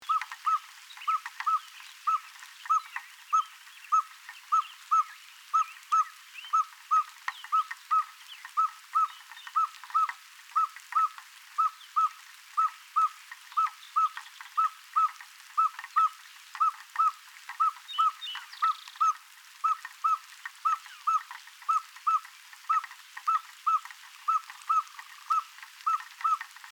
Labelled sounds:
Mountain Pygmy Owl (Glaucidium gnoma)
- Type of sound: song
- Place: Barfoot Junction, Cochise Co., Arizona, United States
- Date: 2009-05-20 05:25
- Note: lots of noise from rain hitting my mic